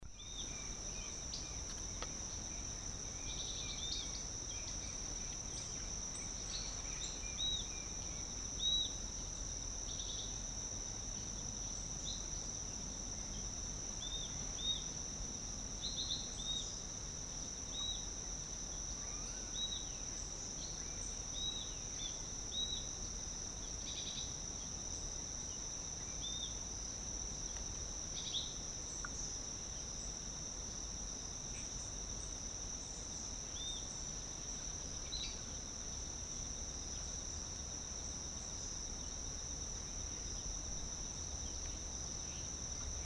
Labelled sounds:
Yellow-bellied Tyrannulet (Ornithion semiflavum)
- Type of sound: call
- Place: Entrada a Sitio Arqueológico El Rastrojón, Copán Ruinas, Copán, Honduras
- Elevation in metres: 700
- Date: 2014-10-13 08:00
- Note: This bird was photographed (see eBird report). Although some questions arose about the identification based on the photograph, the calls seem to match some other recordings published on XC, and also this or a different bird began singing five minutes later in the same location, giving a typical song for Ornithion semiflavum (see additional XC recording)